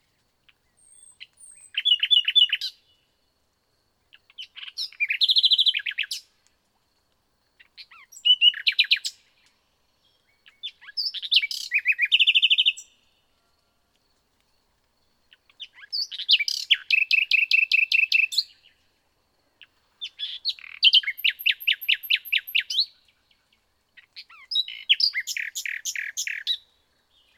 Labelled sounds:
Common Nightingale (Luscinia megarhynchos)
- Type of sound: song